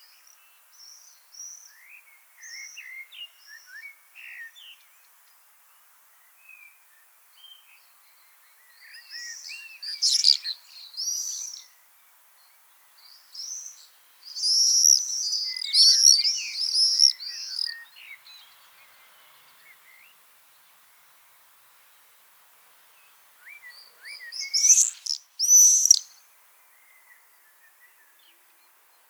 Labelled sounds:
Common Swift (Apus apus)
- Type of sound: flight call